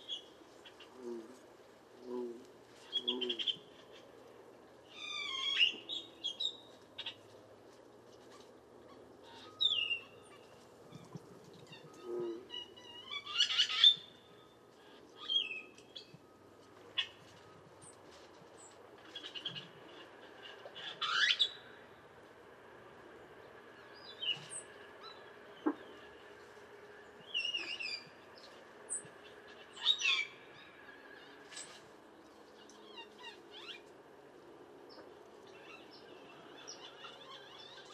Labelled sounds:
Great-tailed Grackle (Quiscalus mexicanus)